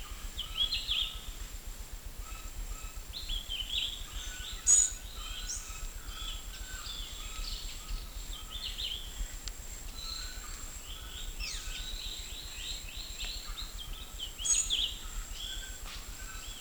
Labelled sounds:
Dusky-capped Greenlet (Pachysylvia hypoxantha)
- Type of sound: song